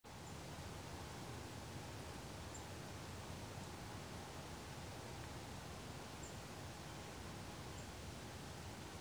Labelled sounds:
Brown Creeper (Certhia americana)
- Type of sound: call
- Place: Saltillo, Coahuila de Zaragoza, Mexico
- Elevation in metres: 2500
- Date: 2017-03-07 12:00